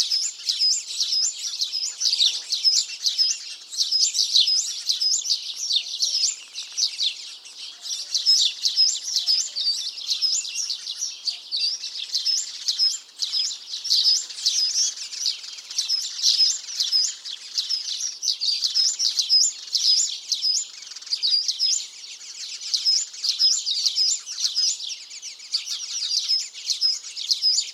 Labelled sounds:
Spanish Sparrow (Passer hispaniolensis)